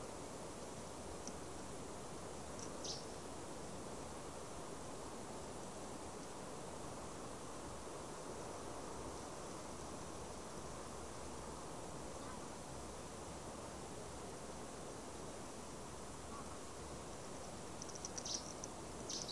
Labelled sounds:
Cetti's Warbler (Cettia cetti)
- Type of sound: song